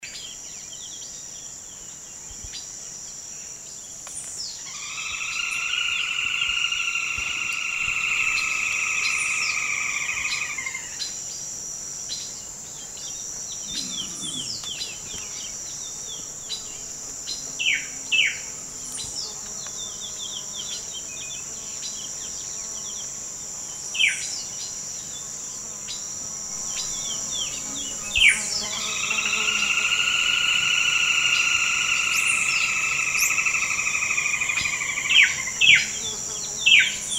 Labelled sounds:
Black-banded Crake (Laterallus fasciatus)
- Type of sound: song
- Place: San Lorenzo, Loreto, Peru
- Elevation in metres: 160
- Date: 2013-06-17 07:30